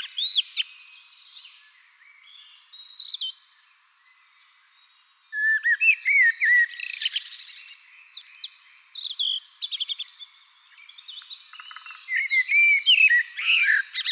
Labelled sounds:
Common Blackbird (Turdus merula)
- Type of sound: song